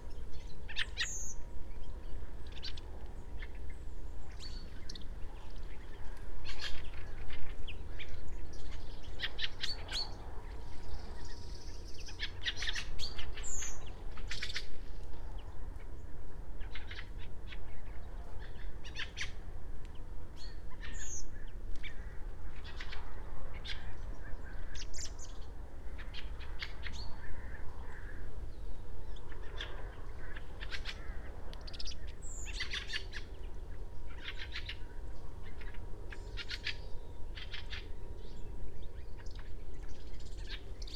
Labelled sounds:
Fieldfare (Turdus pilaris)